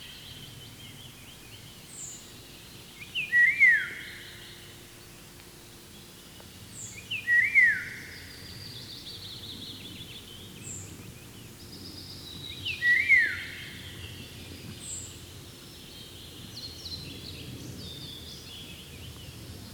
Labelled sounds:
Eurasian Golden Oriole (Oriolus oriolus)
- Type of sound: song